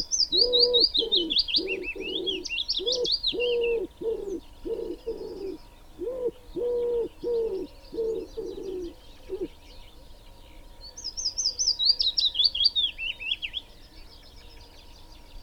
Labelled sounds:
Willow Warbler (Phylloscopus trochilus)
- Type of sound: song